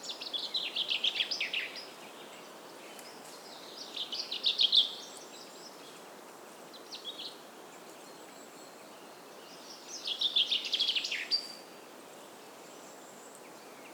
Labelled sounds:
Common Chaffinch (Fringilla coelebs)
- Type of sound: song